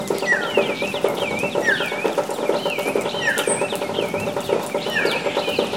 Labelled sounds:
Spotted Nutcracker (Nucifraga caryocatactes)
- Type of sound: call
- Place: Xiulin Township, Hualien County, Taiwan
- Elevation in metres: 2400
- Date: 2013-05-29 15:00